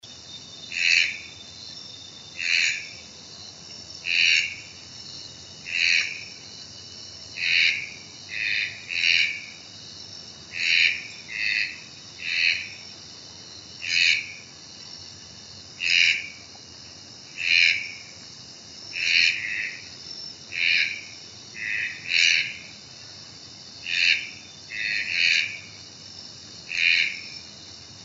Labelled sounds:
Green-billed Toucan (Ramphastos dicolorus)
- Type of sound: song
- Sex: female, male
- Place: Serra do Itapeti, Mogi das Cruzes, State of São Paulo, Brazil
- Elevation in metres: 900
- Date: 2012-12-07 07:30